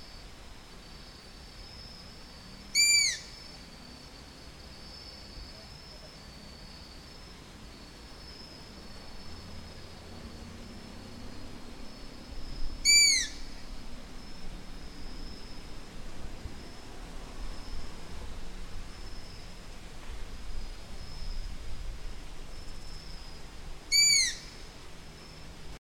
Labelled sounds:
Striped Owl (Asio clamator)
- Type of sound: call